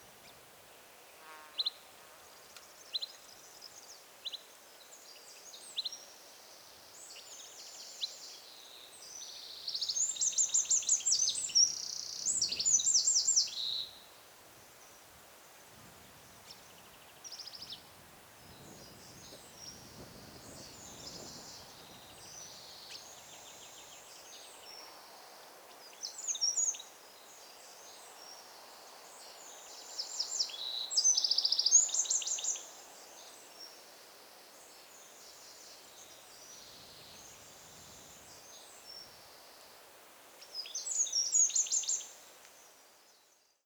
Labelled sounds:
Eurasian Wren (Troglodytes troglodytes)
- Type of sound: song